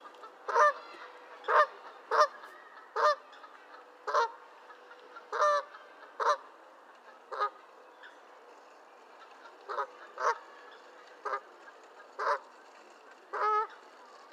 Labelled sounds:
Canada Goose (Branta canadensis)
- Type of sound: call
- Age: adult
- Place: Sausset Park (near Aulnay-sous-Bois), Seine-Saint-Denis, Île-de-France, France
- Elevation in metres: 70
- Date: 2022-04-20 16:30